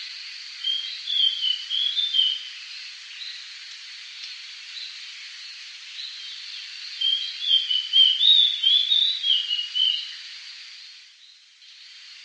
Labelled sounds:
Iringa Akalat (Sheppardia lowei)
- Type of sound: song